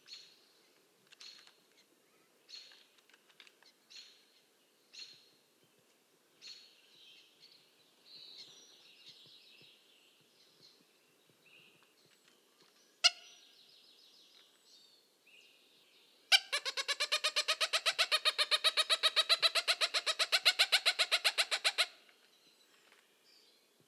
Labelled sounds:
Cooper's Hawk (Accipiter cooperii)
- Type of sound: call